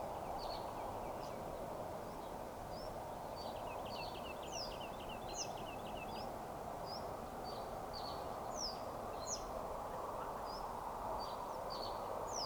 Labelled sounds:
Common Reed Bunting (Emberiza schoeniclus)
- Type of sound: song